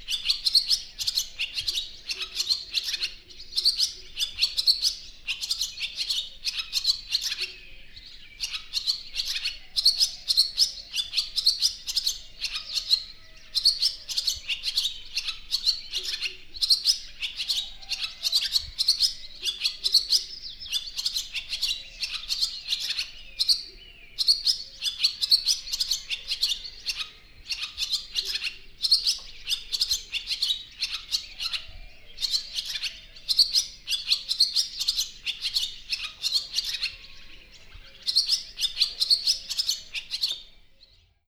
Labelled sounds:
Barn Swallow (Hirundo rustica)
- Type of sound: song